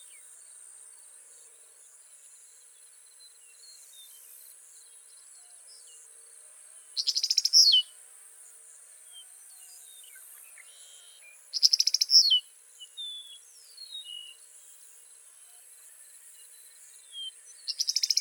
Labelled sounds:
Eastern Meadowlark (Sturnella magna)